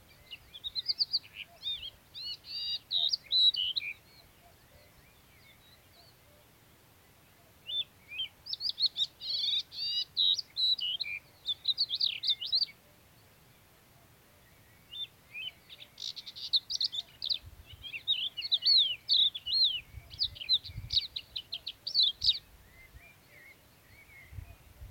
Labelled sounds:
Crested Lark (Galerida cristata)
- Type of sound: song